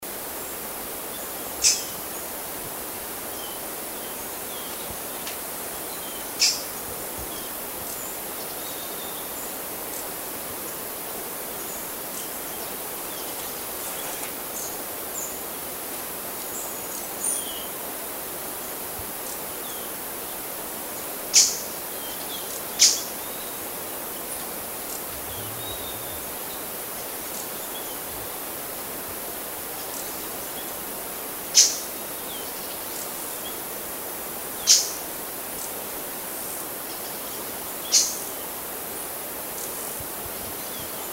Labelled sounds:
Buff-browed Foliage-gleaner (Syndactyla rufosuperciliata)
- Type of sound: call
- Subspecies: oleaginea
- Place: Calilegua National Park, Jujuy, Argentina
- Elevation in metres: 2000
- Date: 2009-03-13